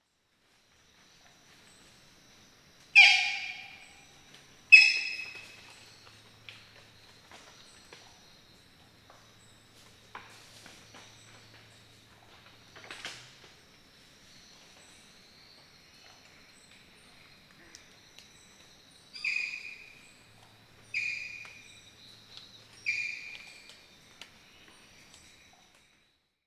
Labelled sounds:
Dusky Moorhen (Gallinula tenebrosa)
- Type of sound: call
- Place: Rocky Creek Dam, Dunoon, New South Wales, Australia
- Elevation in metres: 190
- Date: 2015-10-17 01:30
- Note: Calls at night